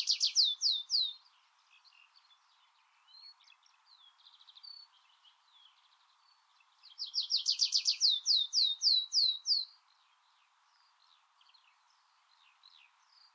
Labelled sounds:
Tree Pipit (Anthus trivialis)
- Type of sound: song